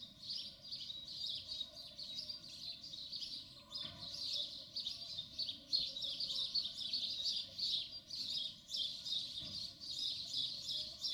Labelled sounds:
House Sparrow (Passer domesticus)